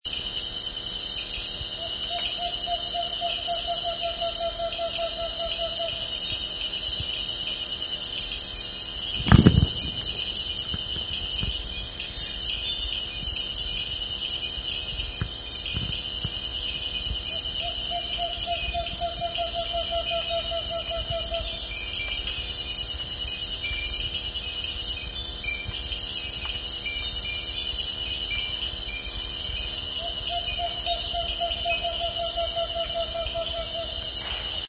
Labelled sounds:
Tawny-bellied Screech Owl (Megascops watsonii)
- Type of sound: call
- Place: Serra dos Carajás, PA, Brazil
- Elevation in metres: 100
- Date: 2008-11-30 20:00
- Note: land forest